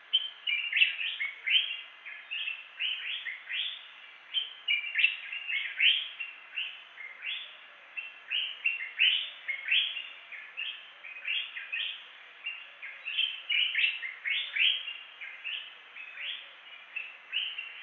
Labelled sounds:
Common Bulbul (Pycnonotus barbatus)
- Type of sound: song